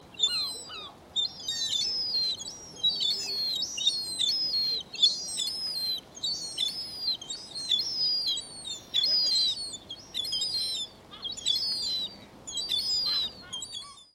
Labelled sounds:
European Herring Gull (Larus argentatus)
- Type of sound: begging call
- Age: juvenile
- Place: Barneville-Carteret, Manche, Normandie, France
- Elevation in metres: 0
- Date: 2019-08-12 11:00